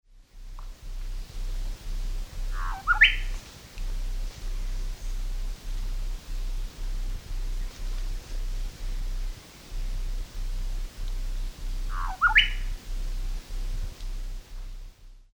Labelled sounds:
Whiskered Wren (Pheugopedius mystacalis)
- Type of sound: call
- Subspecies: mystacalis
- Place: Guayas: Manglares Churute Ecological Reserve, Ecuador
- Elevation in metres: 100
- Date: 1992-08-30